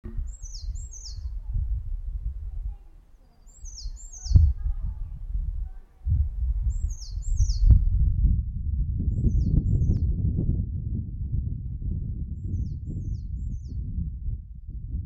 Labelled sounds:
Eurasian Blue Tit (Cyanistes caeruleus)
- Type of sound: call
- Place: Gmina Milicz (near Milicz), milicki, Województwo dolnośląskie, Poland
- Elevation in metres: 110
- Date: 2017-03-26 15:30